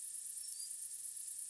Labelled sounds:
Common Sandpiper (Actitis hypoleucos)
- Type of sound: flight call, nocturnal flight call
- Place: Nyköping Municipality, Södermanlands län, Sweden
- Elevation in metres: 30
- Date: 2019-07-29 01:30